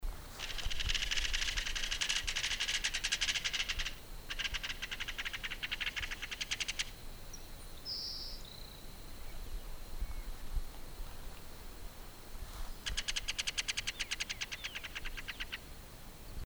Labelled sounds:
Ringed Kingfisher (Megaceryle torquata)
- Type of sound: song, song in flight display
- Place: Argentina Campo Avalos, Rio Mirinay-cerca Casco Cambai, Monte Caseros, Corrientes, Argentina
- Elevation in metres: 80
- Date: 2010-08-19